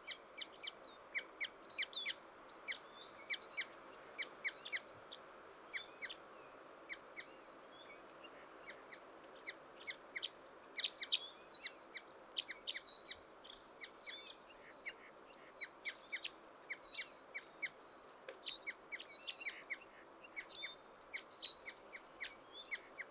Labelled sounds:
Red Crossbill (Loxia curvirostra)